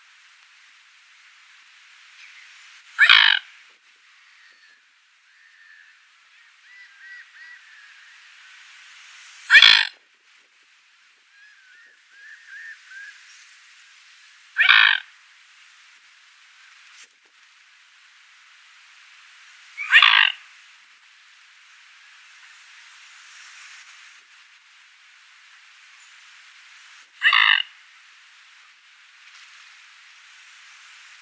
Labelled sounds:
Mute Swan (Cygnus olor)
- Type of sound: call
- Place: Great Britain (near Frensham), Surrey, England, United Kingdom
- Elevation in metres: 80
- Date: 2020-11-02 10:00